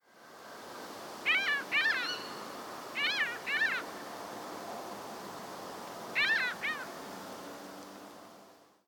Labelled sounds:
Mediterranean Gull (Ichthyaetus melanocephalus)
- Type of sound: nocturnal flight call
- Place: Tarnos, Landes, Nouvelle-Aquitaine, France
- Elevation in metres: 40
- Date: 2022-04-13 00:15